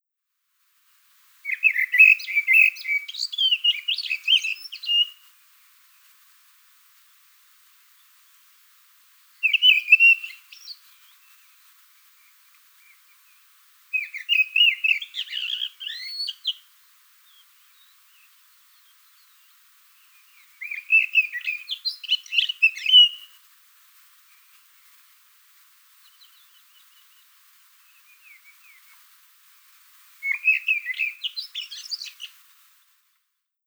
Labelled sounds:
Mistle Thrush (Turdus viscivorus)
- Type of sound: song
- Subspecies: viscivorus
- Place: Ayaş, Ankara, Turkey
- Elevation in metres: 1200
- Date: 2023-05-01 09:00